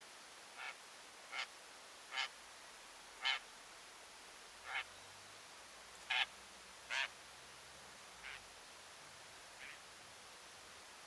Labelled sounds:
Eurasian Hoopoe (Upupa epops)
- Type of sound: flight call
- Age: adult
- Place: Alto Guadalquivir (near Villafranca de Córdoba), Córdoba, Andalucía, Spain
- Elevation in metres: 170
- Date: 2018-04-17
- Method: in the hand
- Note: Hábitat de pastizal ganadero con acebuches, encinas y pinos dispersos